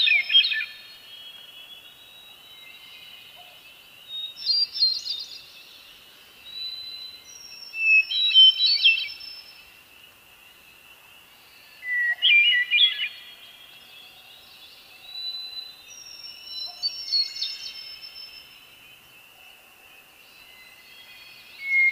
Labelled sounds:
Hermit Thrush (Catharus guttatus)
- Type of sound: song